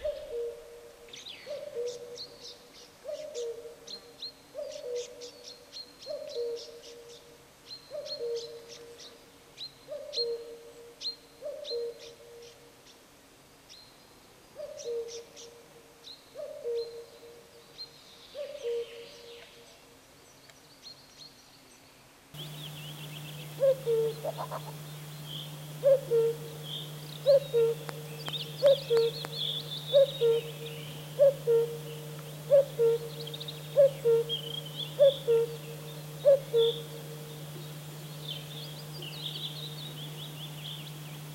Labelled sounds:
Common Cuckoo (Cuculus canorus)